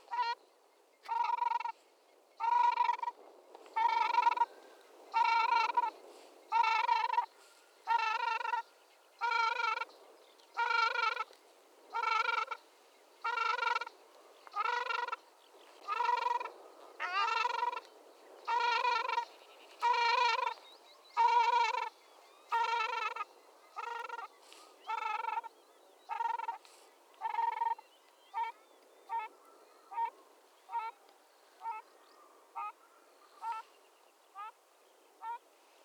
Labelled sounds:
Ruddy Shelduck (Tadorna ferruginea)
- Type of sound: call
- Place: Verkhniy Torey, Dzhidinsky District, Buryatiya Republits, Russian Federation
- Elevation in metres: 900
- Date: 2019-05-29 18:00